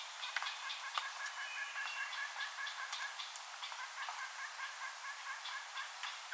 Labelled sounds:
Shelley's Greenbul (Arizelocichla masukuensis)
- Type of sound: call
- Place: Dibililo camp, Mafwemiro forest, Mpwapwa, Dodoma Region, Tanzania
- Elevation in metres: 1972
- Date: 2019-06-04 06:25